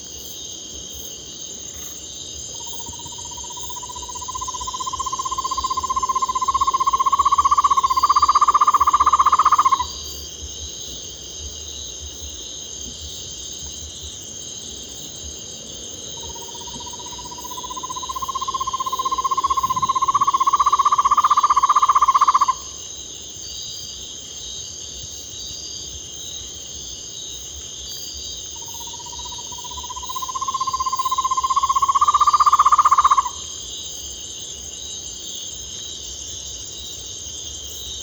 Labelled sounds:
Buff-fronted Owl (Aegolius harrisii)
- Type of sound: song